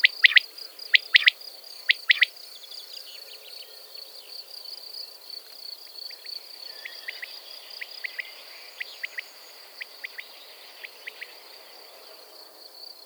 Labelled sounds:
Common Quail (Coturnix coturnix)
- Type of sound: song